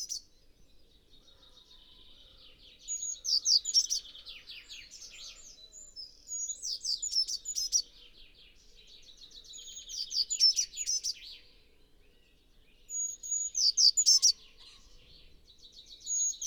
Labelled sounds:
Eurasian Blue Tit (Cyanistes caeruleus)
- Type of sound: call